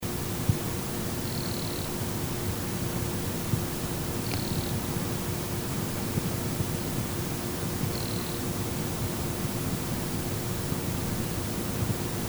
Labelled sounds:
Cactus Canastero (Pseudasthenes cactorum)
- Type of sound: call
- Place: Peru Lima: Lomas de Lachay, Peru
- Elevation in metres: 400
- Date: 1987-05-15